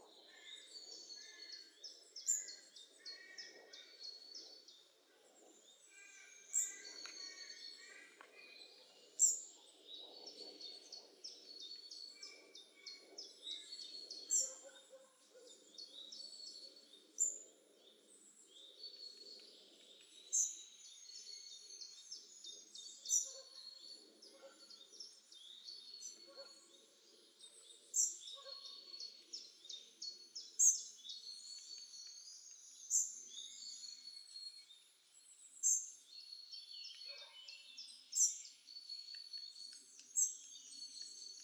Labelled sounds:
Spotted Flycatcher (Muscicapa striata)
- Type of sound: song